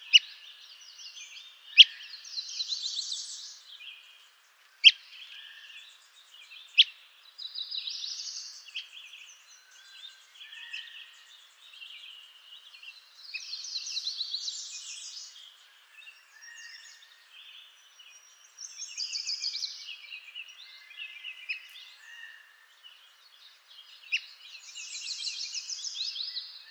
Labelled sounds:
Willow Flycatcher (Empidonax traillii)
- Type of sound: call